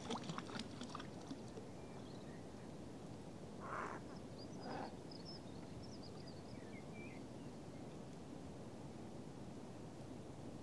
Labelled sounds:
Little Egret (Egretta garzetta)
- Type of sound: call